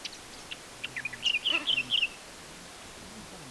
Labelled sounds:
African Yellow Warbler (Iduna natalensis)
- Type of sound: song
- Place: Banda-cottage, forest edge, agricultur landscape, Mafwemiro forest, Mpwapwa, Dodoma Region, Tanzania
- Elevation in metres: 1864
- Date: 2019-06-21 06:45